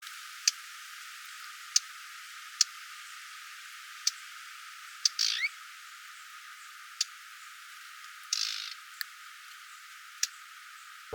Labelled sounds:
Blyth's Reed Warbler (Acrocephalus dumetorum)
- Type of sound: alarm call
- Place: Cheboksary, gorod Cheboksary, Chuvashia, Russian Federation
- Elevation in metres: 180
- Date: 2016-07-02 10:30